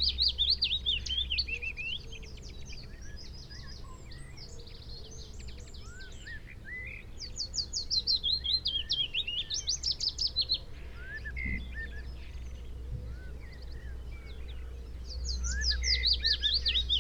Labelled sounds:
Willow Warbler (Phylloscopus trochilus)
- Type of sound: song